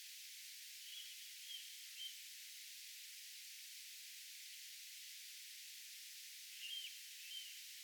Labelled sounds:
Water Rail (Rallus aquaticus)
- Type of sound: flight call, nocturnal flight call
- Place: Tingsryd Municipality, Kronobergs län, Sweden
- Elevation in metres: 180
- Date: 2023-04-23 00:30